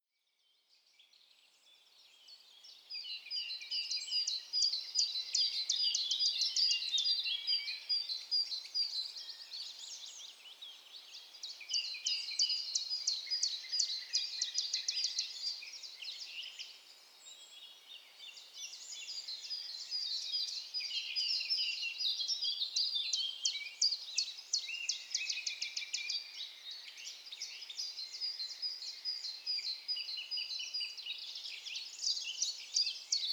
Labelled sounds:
Common Chiffchaff (Phylloscopus collybita)
- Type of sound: aberrant, song
- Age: adult
- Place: Kreelsche Zand, Ede, Netherlands
- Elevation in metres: 30
- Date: 2022-04-19 06:12
- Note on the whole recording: Just aberrant or a hybrid with iberiae?